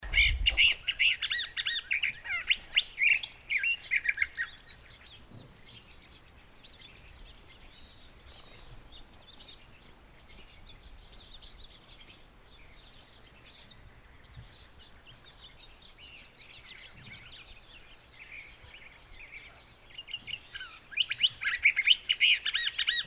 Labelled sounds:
Curve-billed Thrasher (Toxostoma curvirostre)
- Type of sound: song
- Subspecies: celsum
- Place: Portal, Arizona, United States
- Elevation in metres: 1400
- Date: 2009-01-23 11:52